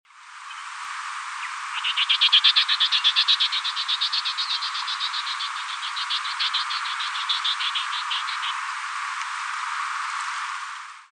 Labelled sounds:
Boucard's Wren (Campylorhynchus jocosus)
- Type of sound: call
- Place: Ciudad Serdán, Mexico
- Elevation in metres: 2600
- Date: 2016-02-29 13:00